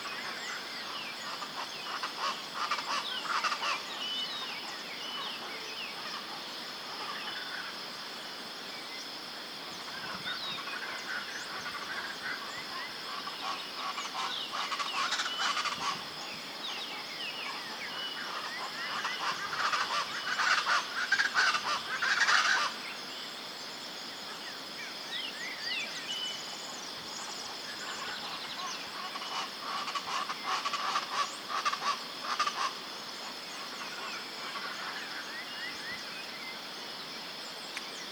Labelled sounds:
Speckled Chachalaca (Ortalis guttata)